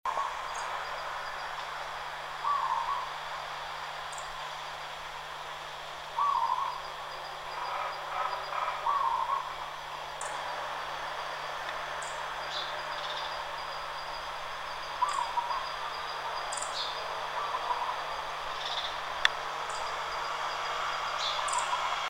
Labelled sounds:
Red Fody (Foudia madagascariensis)
- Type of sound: call
- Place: Rodrigues I, Mauritius
- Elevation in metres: 80
- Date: 2002-02-22 10:00
- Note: Introduced species